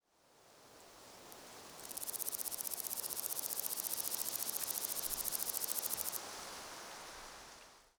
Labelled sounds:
Woodland Grasshopper (Omocestus rufipes)
- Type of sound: calling song
- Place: Montagna dei Fiori, TE, Italy
- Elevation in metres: 1100
- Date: 2023-11-03 12:30